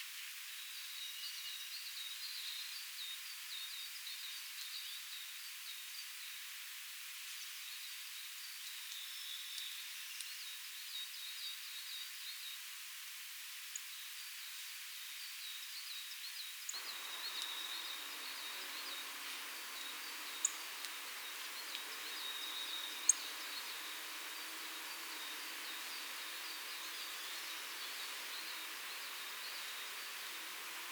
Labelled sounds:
Coal Tit (Periparus ater)
- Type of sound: song
- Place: Baikal Ringing Station, Tankhoy, Irkutsk, Russian Federation
- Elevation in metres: 440
- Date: 2018-05-17 11:54